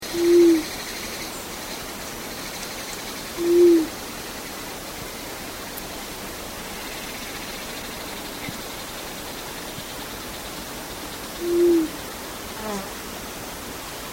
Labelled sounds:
White-throated Quail-Dove (Zentrygon frenata)
- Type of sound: song
- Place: Bolivia Serranía Bellavista, La Paz 1250 -, Bolivia
- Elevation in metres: 1650
- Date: 1997-08-27 10:50